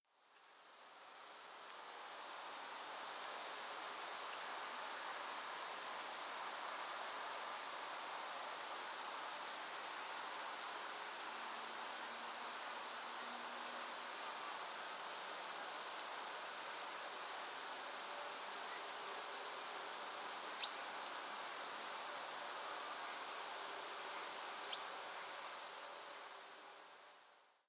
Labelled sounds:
Western Yellow Wagtail (Motacilla flava)
- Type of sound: flight call
- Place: Arnhem, Arnhem, Gelderland, Netherlands
- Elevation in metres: 10
- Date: 2018-08-28 06:20
- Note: at first you'll think there's an Ortolan coming. But they're wagtails